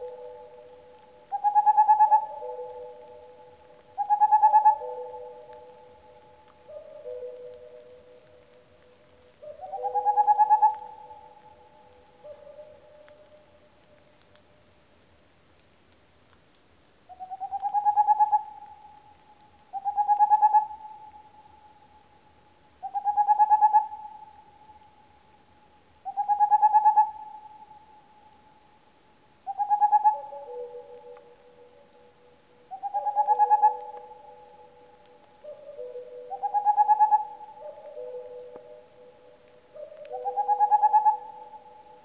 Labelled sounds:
Boreal Owl (Aegolius funereus)
- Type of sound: song